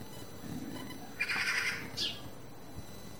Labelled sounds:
Eurasian Magpie (Pica pica)
- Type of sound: call
- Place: Gennevilliers, Hauts-de-Seine, Île-de-France, France
- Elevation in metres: 30
- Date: 2019-07-10 07:30
- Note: loud scolding call in Gennevilliers near Paris